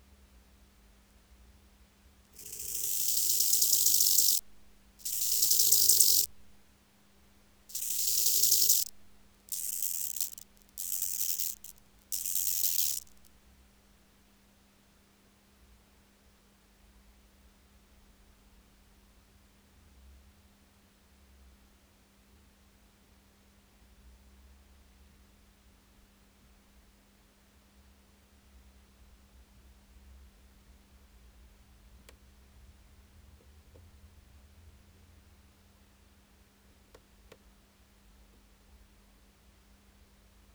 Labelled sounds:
Chorthippus biguttulus
- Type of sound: calling song
- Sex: male
- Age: adult
- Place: unknown locality, Italy
- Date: 2003-08-09 11:00
- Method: studio recording
- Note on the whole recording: specimen BO, 30°C, leg PF, 46XX